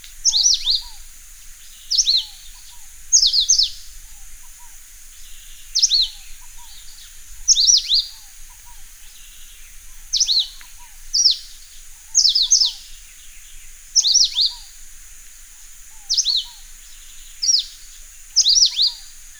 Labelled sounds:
Coal-crested Finch (Charitospiza eucosma)
- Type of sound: canto